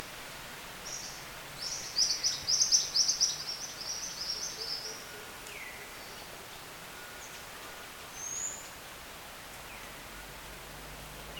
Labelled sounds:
Bar-winged Flycatcher-shrike (Hemipus picatus)
- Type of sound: song
- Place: eBird hotspot: Koh Ker, Cambodia
- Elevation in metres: 90
- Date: 2023-08-05 11:30
- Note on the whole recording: Recorded with my ZOOM H5 Handy Recorder and High Pass Filter Applied with Audacity Greater Coucal and Black-headed Oriole in the background I ID this bird as a Purple Sunbird, thanks to Bram Piot at xeno-canto for the correct ID